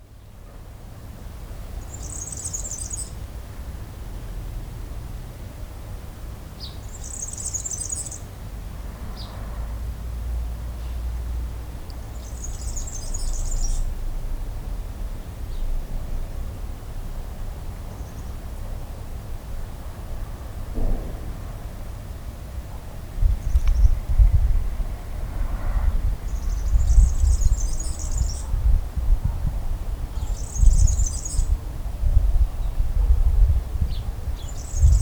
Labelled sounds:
European Serin (Serinus serinus)
- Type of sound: song
- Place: Tutegny, Gex, Ain, France
- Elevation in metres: 550
- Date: 2013-08-01 14:30
- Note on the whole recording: Male singing from birch tree in garden. Same bird as XC144185